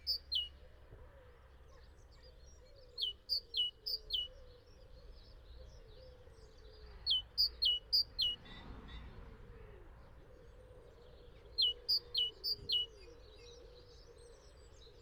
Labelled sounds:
Great Tit (Parus major)
- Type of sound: song